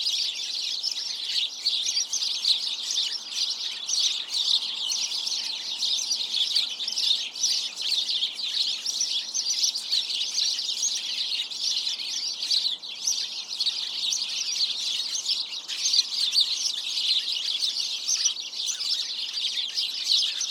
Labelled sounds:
House Sparrow (Passer domesticus)